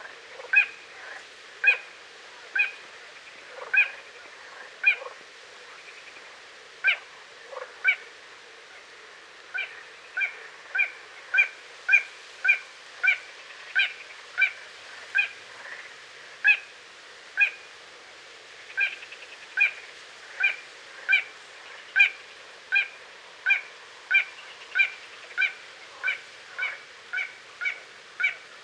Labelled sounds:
Little Crake (Zapornia parva)
- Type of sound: song